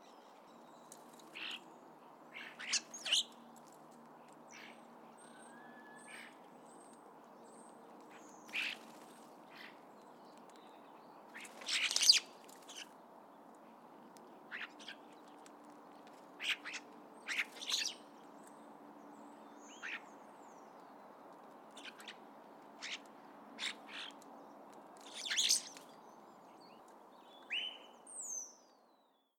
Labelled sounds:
Common Starling (Sturnus vulgaris)
- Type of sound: call